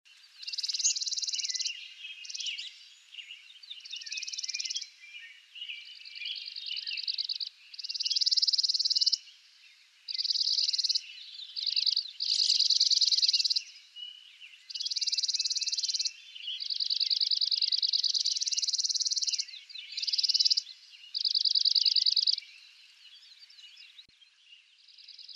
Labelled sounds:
Chipping Sparrow (Spizella passerina)
- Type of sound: song
- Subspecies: arizonae
- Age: adult
- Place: Lower Penstemon CG, South Hills, Idaho, United States
- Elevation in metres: 2000
- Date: 2018-06-14 04:33
- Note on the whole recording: singing from a sage hillside, more than one bird; interval shortened at 0:24 and 2:16; perhaps best after 1:30